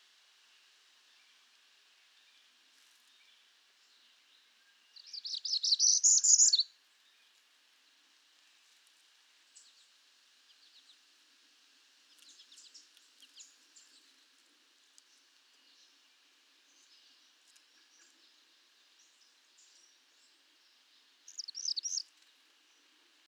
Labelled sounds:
Northern Parula (Setophaga americana)
- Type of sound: song